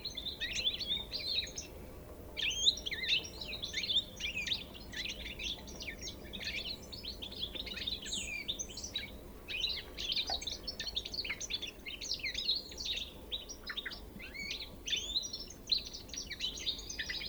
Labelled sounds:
European Goldfinch (Carduelis carduelis)